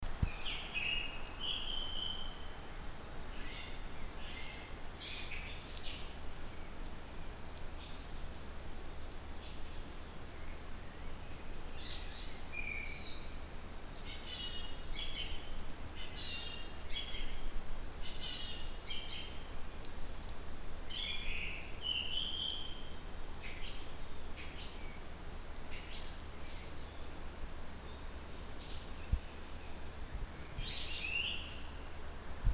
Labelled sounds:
Song Thrush (Turdus philomelos)
- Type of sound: song
- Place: Gmina Ostrów Lubelski (near Ostrów Lubelski), Lubartów County, Lublin Voivodeship, Poland
- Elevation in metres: 160
- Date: 2014-03-22 15:00
- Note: Bird singing in a pine forest